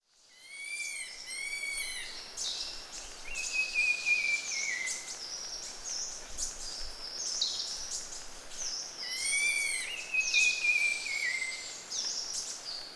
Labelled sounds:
Spectacled Barwing (Actinodura ramsayi)
- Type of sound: call, song
- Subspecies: ramsayi
- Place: Doi Pha Hom Pok National Park (Doi Lang East), Thailand
- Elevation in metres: 1800
- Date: 2020-12-17 10:47